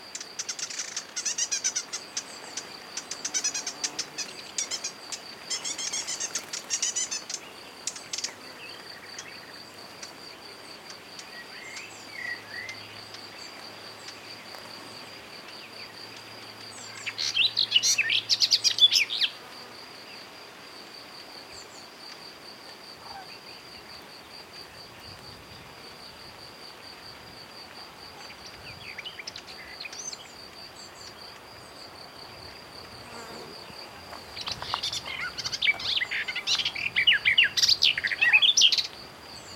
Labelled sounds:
Eurasian Blackcap (Sylvia atricapilla)
- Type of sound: imitation, song
- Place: Arrondissement de Commercy (near Lachaussée), Meuse, Grand Est, France
- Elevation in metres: 220
- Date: 2023-06-02 14:00